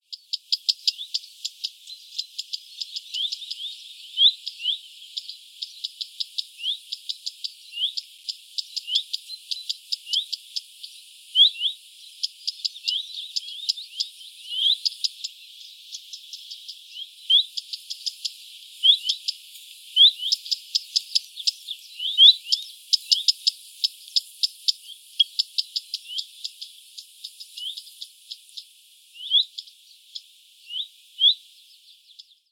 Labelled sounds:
Common Redstart (Phoenicurus phoenicurus)
- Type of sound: alarm call
- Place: Störkathener Heide, Steinburg, Schleswig-Holstein, Germany
- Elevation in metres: 5
- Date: 2012-06-23